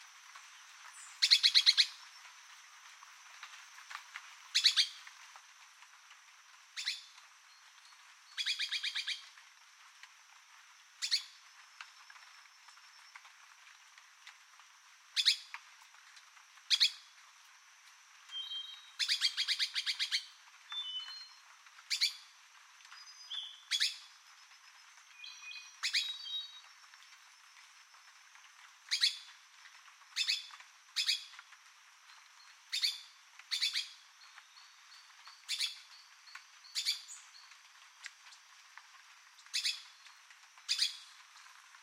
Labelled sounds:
Zeledon's Antbird (Percnostola zeledoni)
- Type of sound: call
- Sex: male
- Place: El Oro: upper Buenaventura reserve, Ecuador
- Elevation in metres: 900
- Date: 2015-07-07 09:30